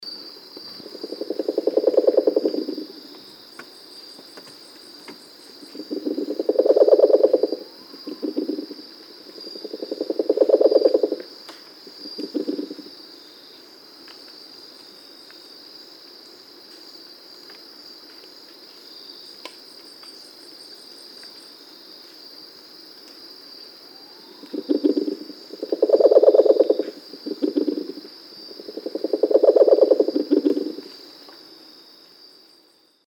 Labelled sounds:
Tawny-browed Owl (Pulsatrix koeniswaldiana)
- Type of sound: duet, song
- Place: Intervales State Park. Carmo road, Brazil
- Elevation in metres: 800
- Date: 2004-04-05 05:55
- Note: Humid forest. Pair, after playback of pre-recorded duet